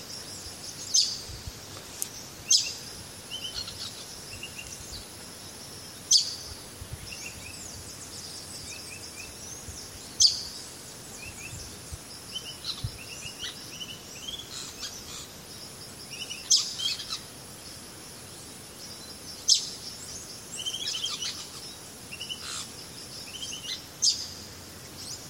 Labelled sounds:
Piratic Flycatcher (Legatus leucophaius)